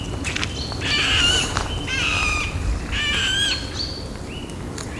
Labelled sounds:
Middle Spotted Woodpecker (Dendrocoptes medius)
- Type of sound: call
- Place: Stammheim, Andelfingen, Zürich, Switzerland
- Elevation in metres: 460
- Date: 2021-01-30 09:28